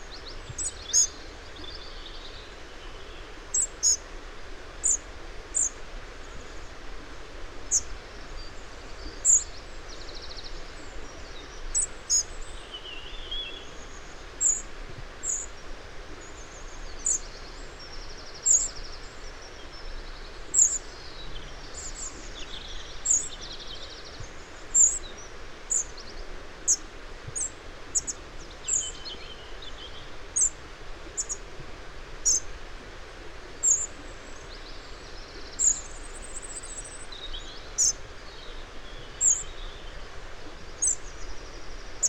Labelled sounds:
Spotted Flycatcher (Muscicapa striata)
- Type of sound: song